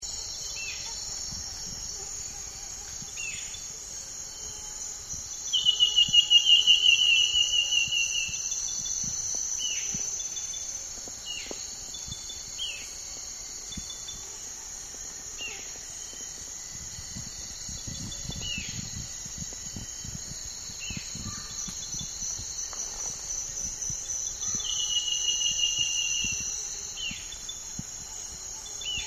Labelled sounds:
Allpahuayo Antbird (Percnostola arenarum)
- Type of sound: song
- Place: Tierra Blanca, Loreto, Peru
- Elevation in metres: 150
- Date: 2008-05-12
- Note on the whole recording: Possibly the same birds as in XC20710. Pair